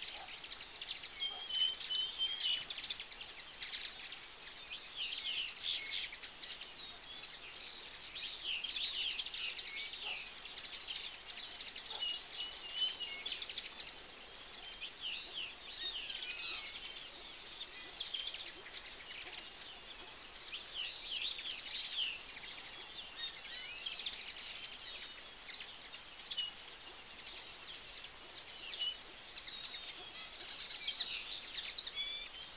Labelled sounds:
Common Linnet (Linaria cannabina)